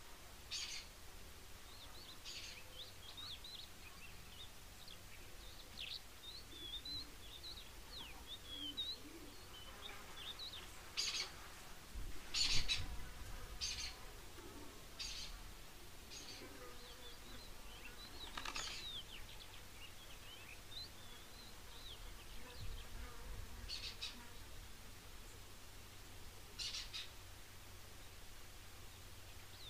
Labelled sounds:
Lesser Kestrel (Falco naumanni)